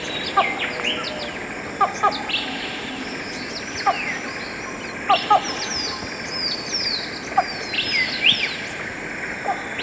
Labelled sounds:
Wrinkled Hornbill (Rhabdotorrhinus corrugatus)
- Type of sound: flight call
- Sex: male
- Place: Jalan Badas, Belait, Brunei
- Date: 2021-05-25 07:14
- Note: Flight call from two males. Acknowledgements: I took this sound recording during a fieldwork as a member of the Avian Evolution Lab from the National University of Singapore. Also thanks to Laura and Ulmar for coordinating the fieldwork